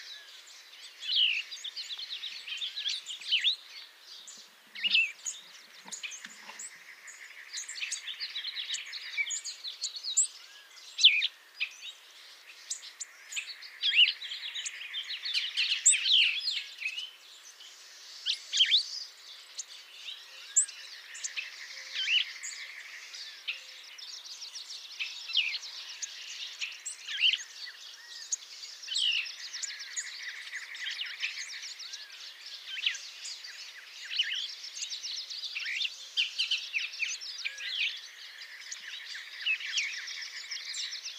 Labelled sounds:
Plumbeous Vireo (Vireo plumbeus)
- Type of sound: song